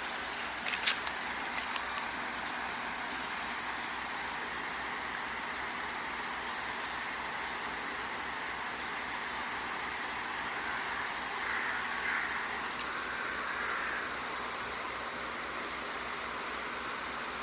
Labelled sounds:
Coal Tit (Periparus ater)